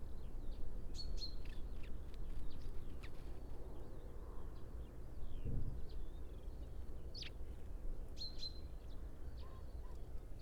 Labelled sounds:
Eurasian Tree Sparrow (Passer montanus)
- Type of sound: call